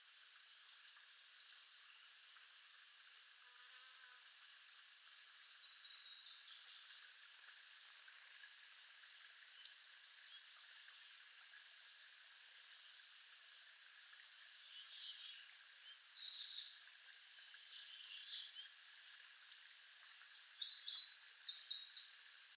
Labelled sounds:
American Yellow Warbler (Setophaga aestiva)
- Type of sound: song